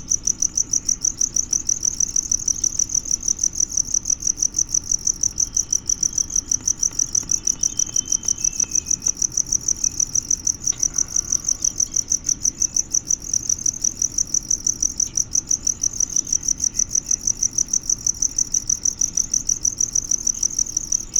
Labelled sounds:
Indian House Cricket (Gryllodes sigillatus)